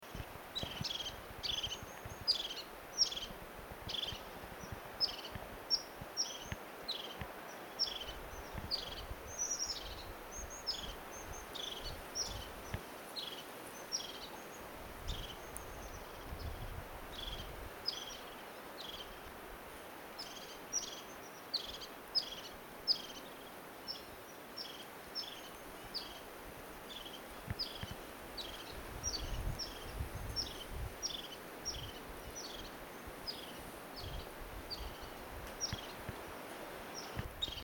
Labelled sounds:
European Crested Tit (Lophophanes cristatus)
- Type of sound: song
- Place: Las Hurdes (near Erías), Cáceres, Extremadura, Spain
- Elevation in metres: 650
- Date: 2022-06-26 09:30